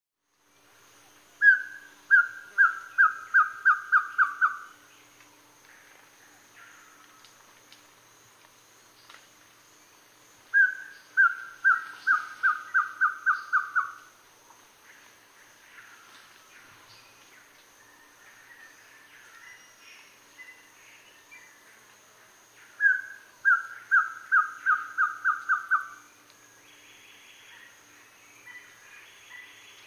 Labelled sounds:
Blackish-grey Antshrike (Thamnophilus nigrocinereus)